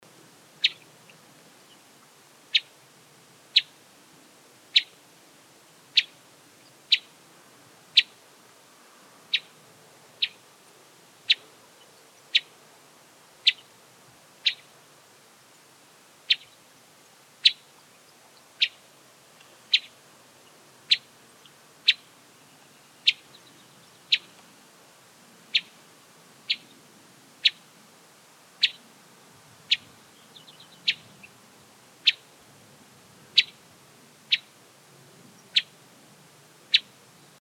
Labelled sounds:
Hepatic Tanager (Piranga hepatica)
- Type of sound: call
- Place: Madera Canyon Trail from Lawrence E. Wood Picnic Area, Fort Davis, Jeff Davis County, Texas, United States
- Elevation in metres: 1800
- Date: 2022-04-25 10:16